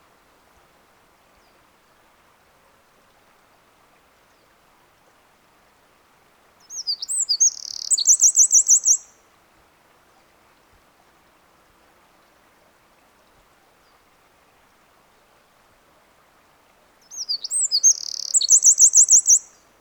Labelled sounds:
Eurasian Wren (Troglodytes troglodytes)
- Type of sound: song